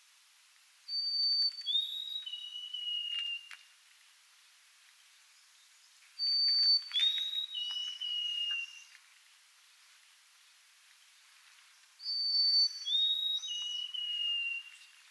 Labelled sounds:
White-throated Sparrow (Zonotrichia albicollis)
- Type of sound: song
- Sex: male
- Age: adult
- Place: Arrondissement de Saint-Claude (near Les Bouchoux), Jura, Bourgogne-Franche-Comté, France
- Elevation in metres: 950
- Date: 2022-06-06 09:00
- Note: The famous singer of "Les Bouchoux" in french Jura. This little guy settled down in the village square. 3 singing place have been noted: On top of a roof (favorite), On the church cross and on top of a tree. it's been a very rare and intense moment to appreciate the song of a lost nearctic bird here, in France !